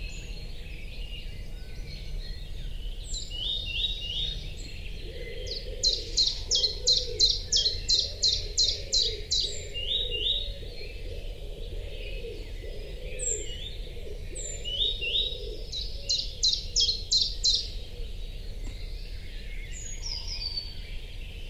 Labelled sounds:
Common Chiffchaff (Phylloscopus collybita)
- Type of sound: song